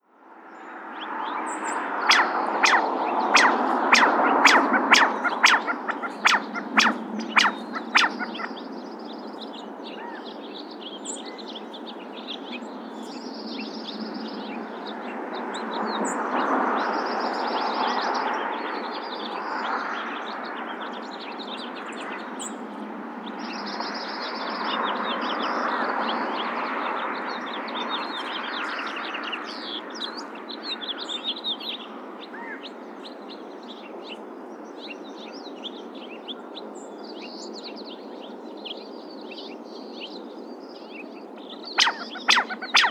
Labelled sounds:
California Quail (Callipepla californica)
- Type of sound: call
- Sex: male
- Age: adult
- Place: Morro Coast Audubon Society Sweet Springs Nature Preserve (near Baywood-Los Osos), San Luis Obispo County, California, United States
- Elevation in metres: 0
- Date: 2022-04-09 11:19